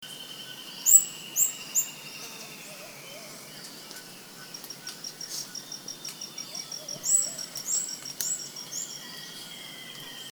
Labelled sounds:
Rufous-breasted Piculet (Picumnus rufiventris)
- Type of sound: song
- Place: Purus River, Boca do Acre, State of Amazonas, Brazil
- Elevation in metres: 150
- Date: 2017-06-22 06:30
- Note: FCF02182 - Fonoteca Casa da Floresta